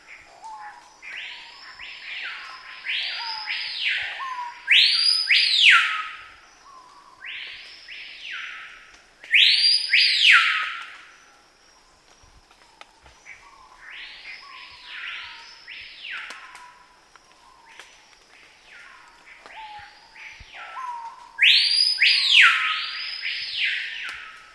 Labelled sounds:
Screaming Piha (Lipaugus vociferans)
- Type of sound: song
- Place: Colniza, Mato Grosso, Brazil
- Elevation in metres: 110
- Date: 2016-06-29 10:00